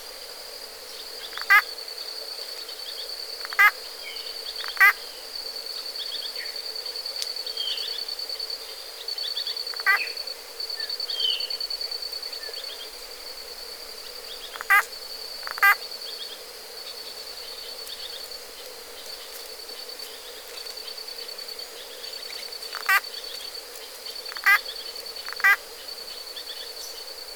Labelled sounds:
Rio de Janeiro Antbird (Cercomacra brasiliana)
- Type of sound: song